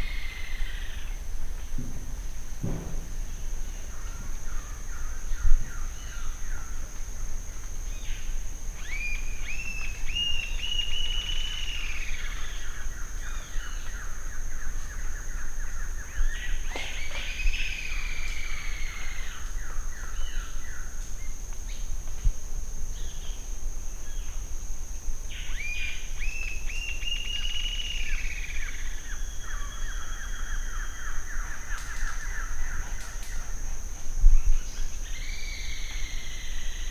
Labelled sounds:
Blue-necked Jacamar (Galbula cyanicollis)
- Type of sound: song
- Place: Margem esquerda do rio Juruena, Fontanilhas, Juína, Mato Grosso, Brazil
- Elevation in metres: 240
- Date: 2012-01-18 11:36